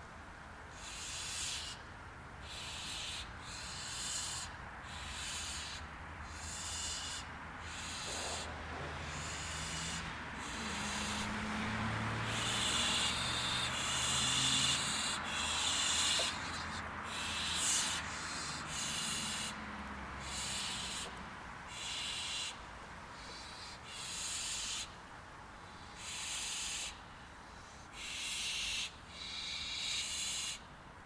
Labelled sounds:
Western Barn Owl (Tyto alba)